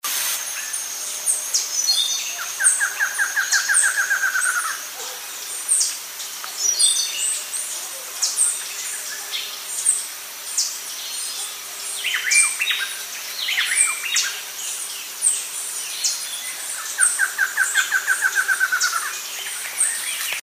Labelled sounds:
Bar-crested Antshrike (Thamnophilus multistriatus)
- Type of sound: song
- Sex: male
- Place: Manizales, Manizales, Caldas, Colombia
- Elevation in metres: 2000
- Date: 2016-10-21 10:30
- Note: About 30ft away hopping around and singing in a tree. Pumping tail while singing. Amplified and high pass filter with Audacity